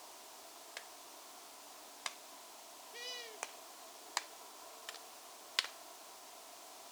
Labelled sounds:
Long-eared Owl (Asio otus)
- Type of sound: song
- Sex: female
- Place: Hov, Uppsala, Uppsala län, Sweden
- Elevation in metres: 30
- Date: 2024-03-19 20:48